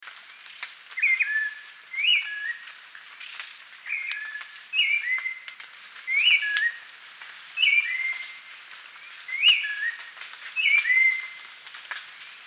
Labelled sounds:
White-breasted Wood Wren (Henicorhina leucosticta)
- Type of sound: song
- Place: La Selva Biological Station, Costa Rica
- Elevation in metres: 60
- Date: 2016-11-30 14:29